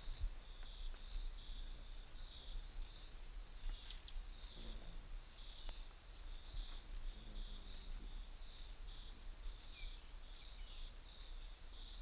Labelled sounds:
Lesser Violetear (Colibri cyanotus)